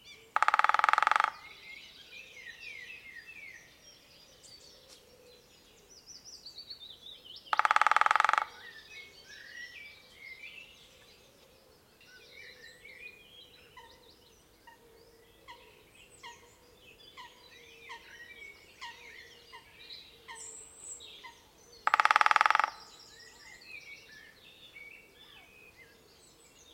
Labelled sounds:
Great Spotted Woodpecker (Dendrocopos major)
- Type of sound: drumming